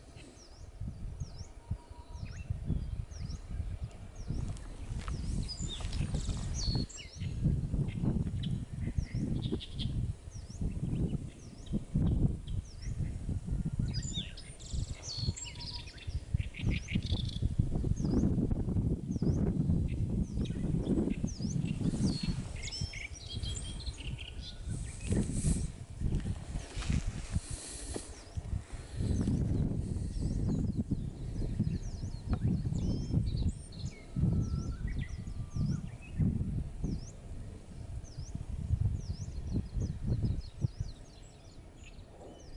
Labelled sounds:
Yellow-browed Warbler (Phylloscopus inornatus)
- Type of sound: call